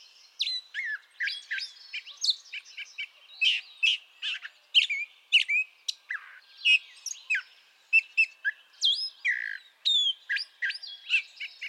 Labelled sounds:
Ocellated Thrasher (Toxostoma ocellatum)
- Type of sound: song